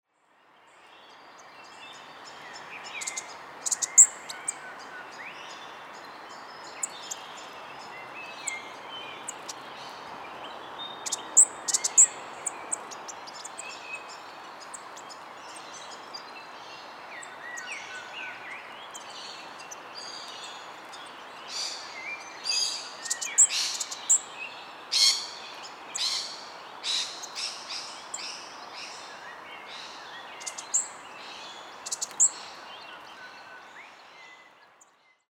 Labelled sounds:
White-browed Scrubwren (Sericornis frontalis)
- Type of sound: call
- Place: Ivanhoe, Banyule City, Victoria, Australia
- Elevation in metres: 10
- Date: 2019-09-15 08:30